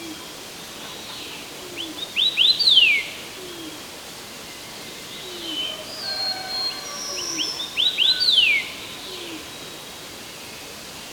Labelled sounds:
White-eared Sibia (Heterophasia auricularis)
- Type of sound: song